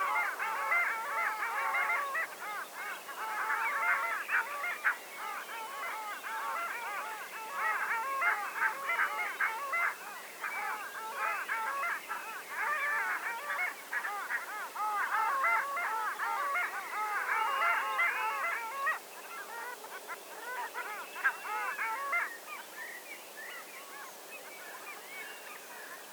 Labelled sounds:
Long-tailed Duck (Clangula hyemalis)
- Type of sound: song